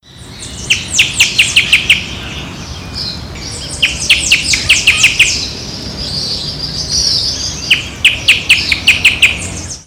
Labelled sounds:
Band-tailed Hornero (Furnarius figulus)
- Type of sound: song
- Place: Tiradentes, Minas Gerais State, Brazil
- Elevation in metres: 950
- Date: 2006-01-16